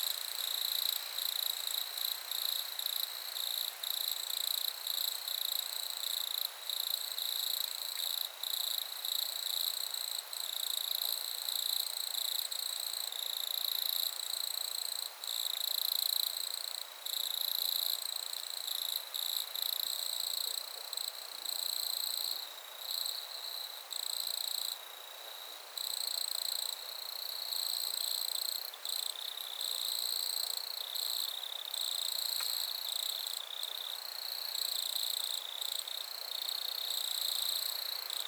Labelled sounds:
Wood Cricket (Nemobius sylvestris)
- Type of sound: calling song